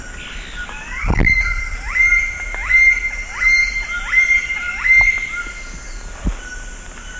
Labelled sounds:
Red-billed Woodcreeper (Hylexetastes perrotii)
- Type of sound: song?
- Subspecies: perrotii
- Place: La Barquilla de Fresa Lodge, Las Claritas, Bolivar, Venezuela
- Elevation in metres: 150
- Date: 1994-07-12
- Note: One of only two records for Venezuela (cited by Hilty, 2003)